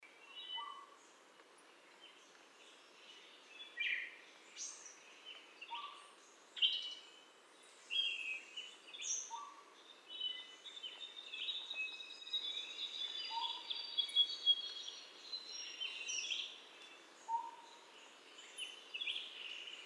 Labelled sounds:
Blue-throated Motmot (Aspatha gularis)
- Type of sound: call
- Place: Campamento El Triunfo, Chiapas, Mexico
- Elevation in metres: 1900
- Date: 2015-03-26 06:33